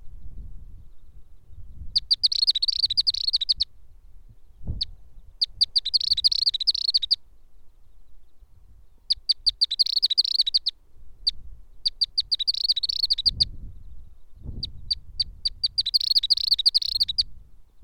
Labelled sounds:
Buff-winged Cinclodes (Cinclodes fuscus)
- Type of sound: song